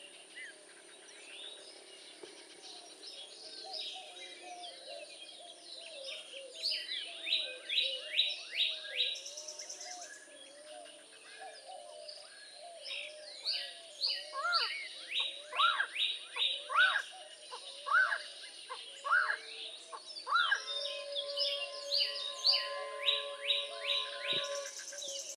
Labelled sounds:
Elegant Quail (Callipepla douglasii)